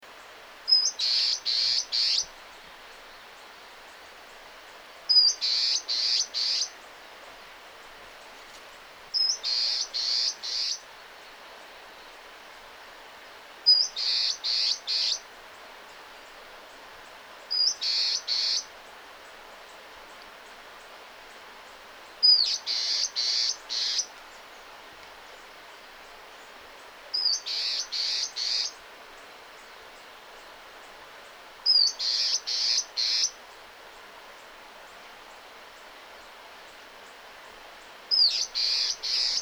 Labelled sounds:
Rufous-tailed Antbird (Drymophila genei)
- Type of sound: song
- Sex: male
- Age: adult
- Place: Parna Caparaó, Alto Caparaó, Minas Gerais, Brazil
- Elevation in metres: 1900
- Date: 2017-11-18 09:30